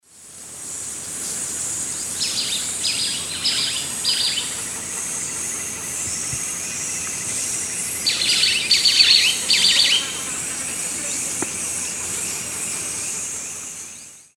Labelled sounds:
Rusty-margined Flycatcher (Myiozetetes cayanensis)
- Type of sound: call
- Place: Esmeraldas: Humedal de Yalare, Ecuador
- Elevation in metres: 20
- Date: 2002-02-16 10:25